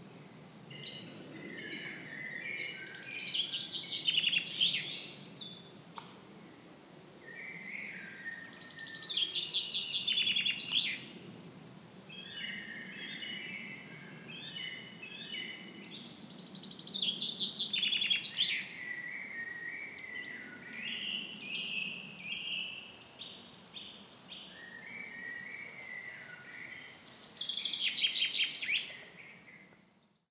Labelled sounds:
Common Chaffinch (Fringilla coelebs)
- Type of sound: song